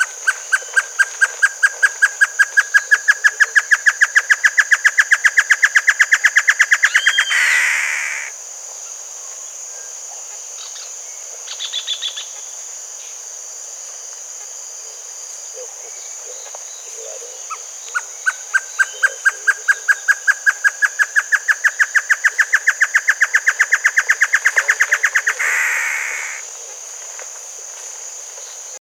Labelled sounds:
Great Antshrike (Taraba major)
- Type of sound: song